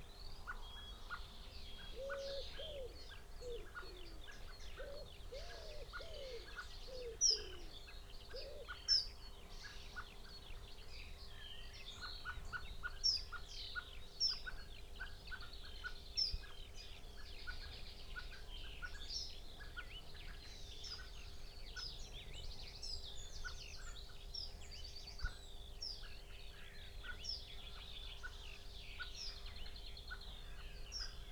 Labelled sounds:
Willow Warbler (Phylloscopus trochilus)